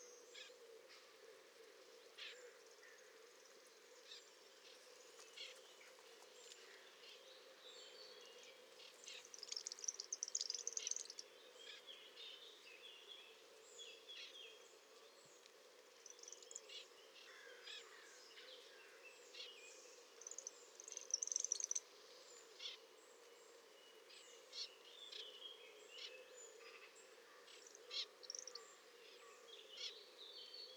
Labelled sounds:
Common Grasshopper Warbler (Locustella naevia)